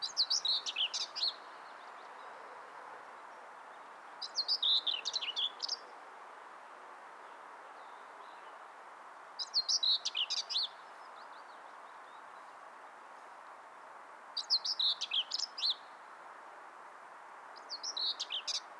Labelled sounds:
Common Whitethroat (Curruca communis)
- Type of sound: song
- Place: Jette, Bruxelles, Belgium
- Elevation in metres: 30
- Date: 2019-05-04 11:57